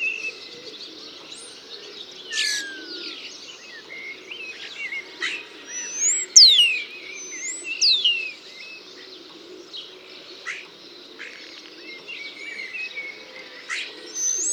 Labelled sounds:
Spotless Starling (Sturnus unicolor)
- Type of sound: song